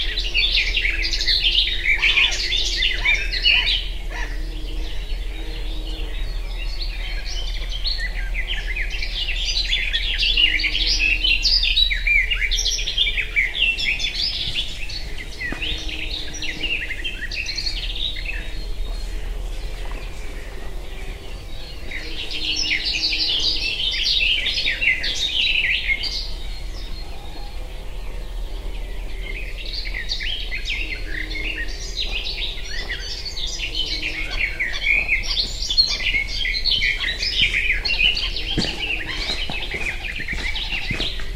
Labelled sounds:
Garden Warbler (Sylvia borin)